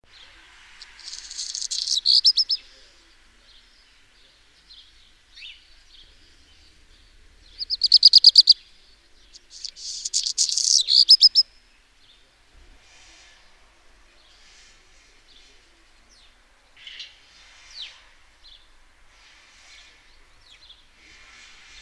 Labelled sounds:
Black Redstart (Phoenicurus ochruros)
- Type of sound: Autumn song, song
- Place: Gmina Stegna (near Mikoszewo), Nowy Dwór Gdański County, Pomeranian Voivodeship, Poland
- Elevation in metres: 0
- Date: 2014-10-06 10:00